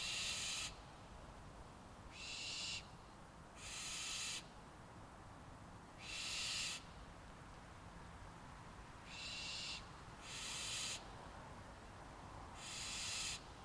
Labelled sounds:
Western Barn Owl (Tyto alba)